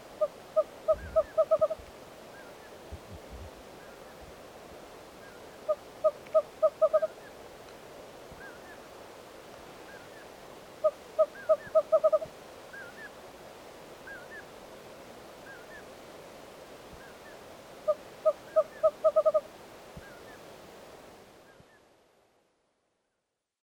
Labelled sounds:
Western Screech Owl (Megascops kennicottii)
- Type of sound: song